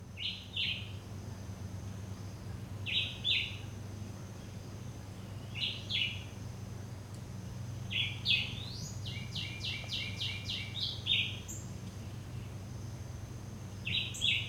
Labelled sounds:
Black-whiskered Vireo (Vireo altiloquus)
- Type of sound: song
- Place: Sugarloaf Key, Monroe County, Florida, United States
- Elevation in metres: 0
- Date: 2014-04-28 07:30
- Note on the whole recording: Two countersinging males: one is pretty close and loud in the recording, the other is barely audible. Habitat: mangrove forest